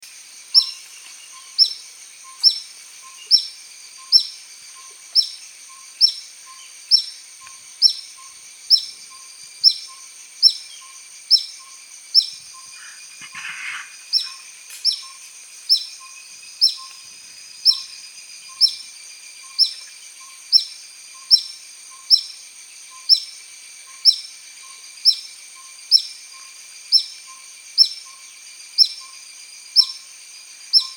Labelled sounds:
Blue-moustached Bee-eater (Merops mentalis)
- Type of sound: call
- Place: Atewa Forest, Ghana
- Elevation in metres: 800
- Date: 2016-04-16